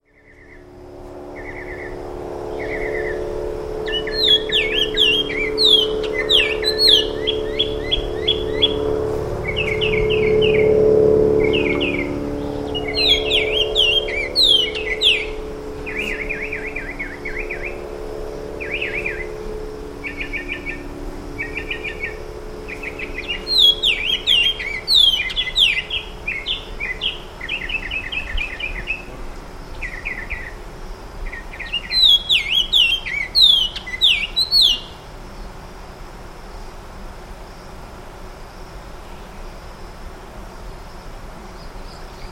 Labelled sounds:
Bahama Oriole (Icterus northropi)
- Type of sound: song
- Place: North Andros, Bahamas
- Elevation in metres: 10
- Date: 2015-04-05 07:00
- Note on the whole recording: Male (presumed) singing atop mangrove tree. Nest was approx. 25 meters from his location